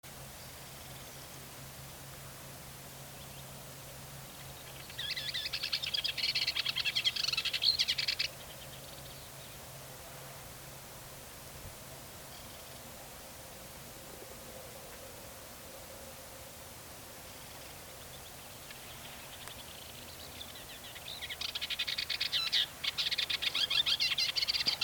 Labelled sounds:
Sykes's Warbler (Iduna rama)
- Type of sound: song
- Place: Shieli District, Kyzylorda Province, Kazakhstan
- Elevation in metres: 140
- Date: 2014-05-02 07:30